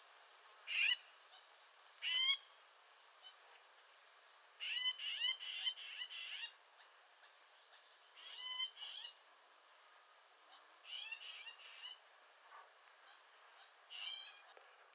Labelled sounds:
Loggerhead Shrike (Lanius ludovicianus)
- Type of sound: call